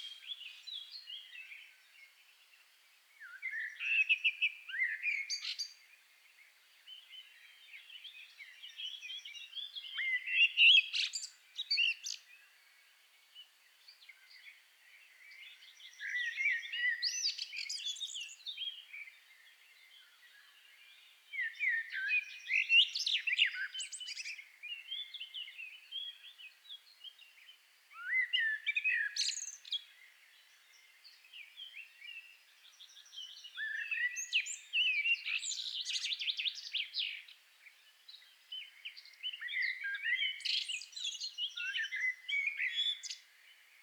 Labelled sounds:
Common Blackbird (Turdus merula)
- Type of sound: song